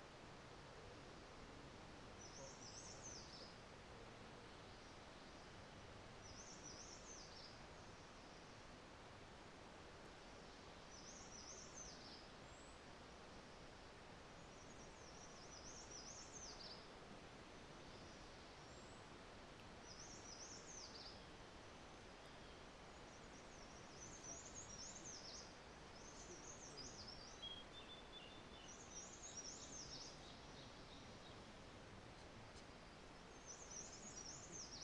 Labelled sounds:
Kloss's Leaf Warbler (Phylloscopus ogilviegranti)
- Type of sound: song